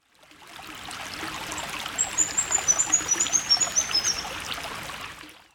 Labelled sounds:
Rufous Fantail (Rhipidura rufifrons)
- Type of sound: song
- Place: Newnes Plateau, New South Wales, Australia
- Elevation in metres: 900
- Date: 2013-10-26 08:30